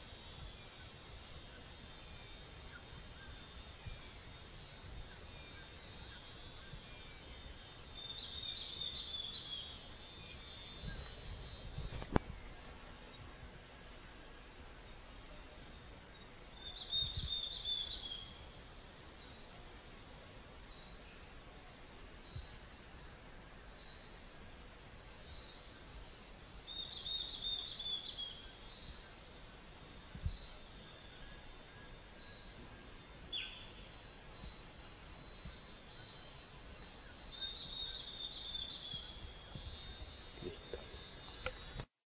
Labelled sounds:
Ferruginous-backed Antbird (Myrmoderus ferrugineus)
- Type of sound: song